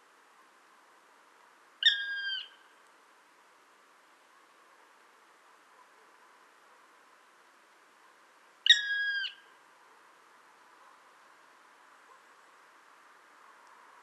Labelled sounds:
Black Woodpecker (Dryocopus martius)
- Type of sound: song